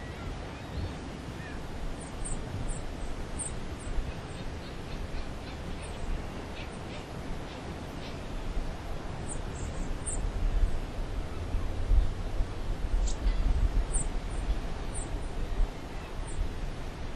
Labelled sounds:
Chestnut-backed Chickadee (Poecile rufescens)
- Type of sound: call